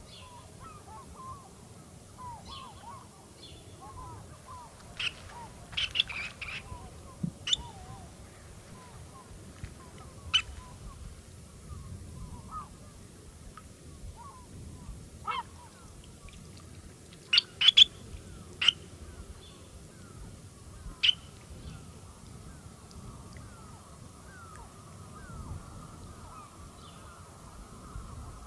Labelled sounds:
Purple Sandpiper (Calidris maritima)
- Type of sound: call
- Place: Nesseby, Vadsø, Varanger, Finnmark, Norway
- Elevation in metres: 0
- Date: 2016-04-01 14:46
- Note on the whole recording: Before breeding, a small flock fouraging and displaying on the beach